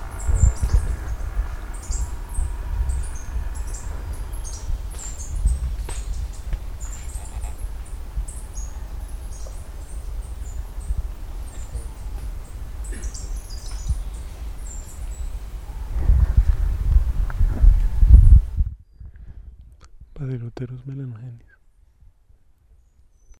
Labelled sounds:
Black-cheeked Warbler (Basileuterus melanogenys)